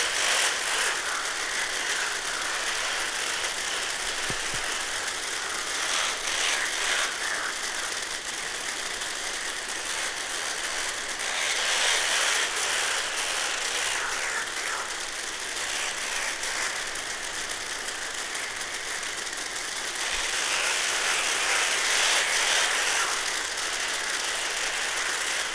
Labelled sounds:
Oilbird (Steatornis caripensis)